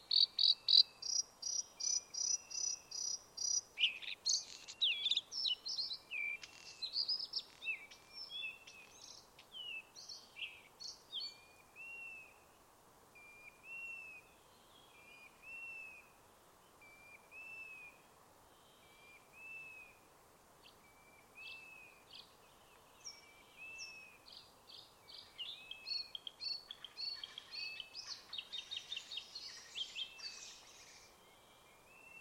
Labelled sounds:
Bluethroat (Luscinia svecica)